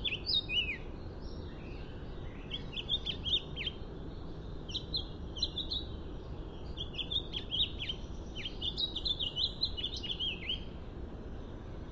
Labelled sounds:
House Finch (Haemorhous mexicanus)
- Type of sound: song